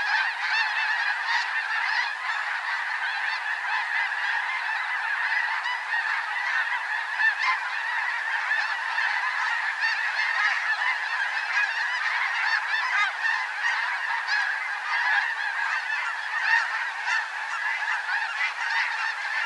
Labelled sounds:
Snow Goose (Anser caerulescens)
- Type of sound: call